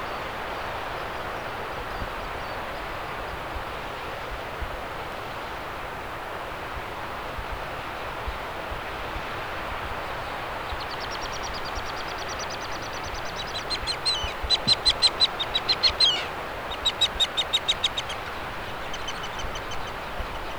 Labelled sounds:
White-chinned Petrel (Procellaria aequinoctialis)